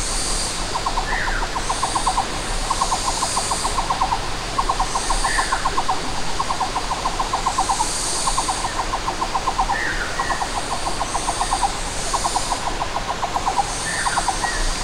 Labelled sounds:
Chinese Barbet (Psilopogon faber)
- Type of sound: song